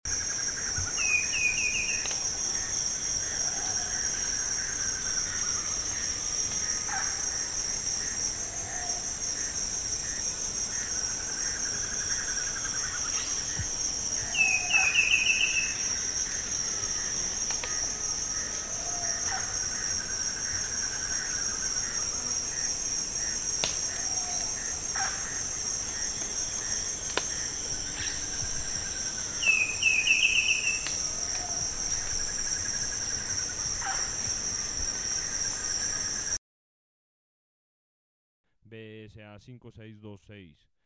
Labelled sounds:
Black-capped Becard (Pachyramphus marginatus)
- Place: PNN Chiribiquete, cunaré- Amú, Colombia
- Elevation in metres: 350
- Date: 2001-01-02